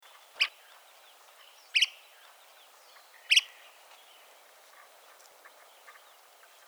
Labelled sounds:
Brown-crested Flycatcher (Myiarchus tyrannulus)
- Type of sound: call
- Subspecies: magister
- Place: Oaxaca, Teotitlan de Valle, Mexico
- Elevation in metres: 1800
- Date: 2015-03-30 08:31